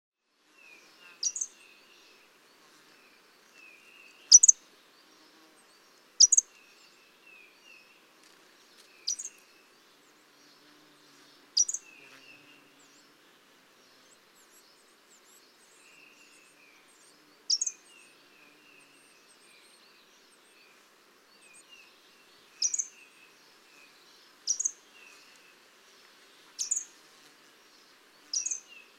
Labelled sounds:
Gansu Leaf Warbler (Phylloscopus kansuensis)
- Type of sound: call
- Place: Beishan National Forest Park, Qinghai, China
- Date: 2019-07-06 18:00